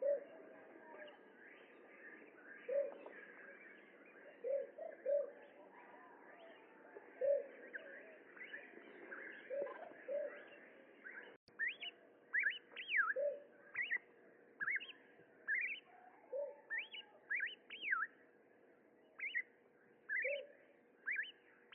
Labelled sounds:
Russet-crowned Motmot (Momotus mexicanus)
- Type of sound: call